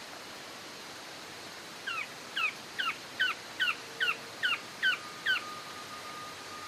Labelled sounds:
Serra Antwren (Formicivora serrana)
- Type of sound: call
- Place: Belo Vale, Minas Gerais, Brazil
- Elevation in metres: 800
- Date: 2013-04-24 11:00